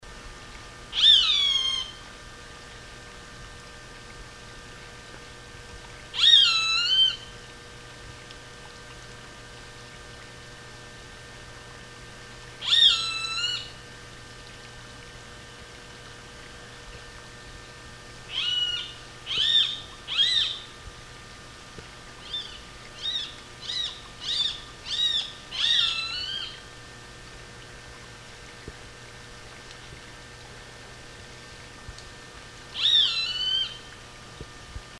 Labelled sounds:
Roadside Hawk (Rupornis magnirostris)
- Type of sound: call
- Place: São José da Barra, MG, Brazil
- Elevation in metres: 920
- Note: score for ascending series